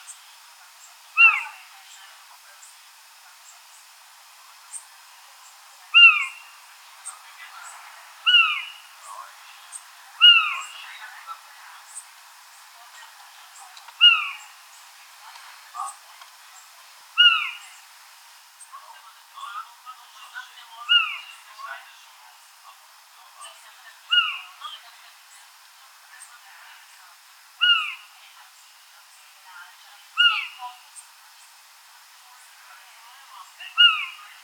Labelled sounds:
Eurasian Scops Owl (Otus scops)
- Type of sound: alarm call
- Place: Orbetello, Provincia di Grosseto, Toscana, Italy
- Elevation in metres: 20
- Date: 2004-08-23 22:30